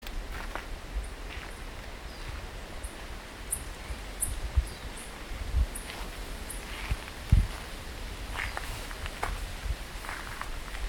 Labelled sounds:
Scarlet-thighed Dacnis (Dacnis venusta)
- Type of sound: call
- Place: Arenal Observatory Lodge, Fortuna, Costa Rica
- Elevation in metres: 260
- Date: 2017-01-13 08:30